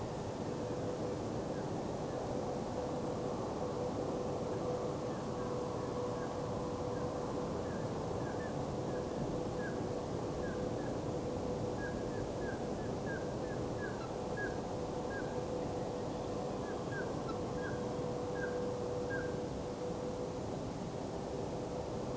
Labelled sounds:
Common Scoter (Melanitta nigra)
- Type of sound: nocturnal flight call
- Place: Moeskroen, Henegouwen, Waals Gewest, Belgium
- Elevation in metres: 30
- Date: 2020-04-03 04:05